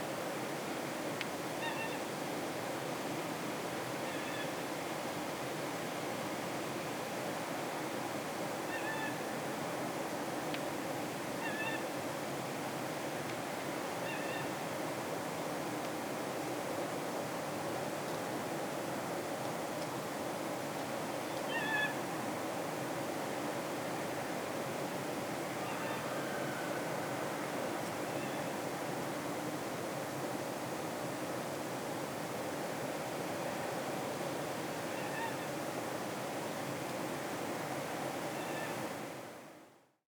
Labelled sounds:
Eurasian Coot (Fulica atra)
- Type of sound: nocturnal flight call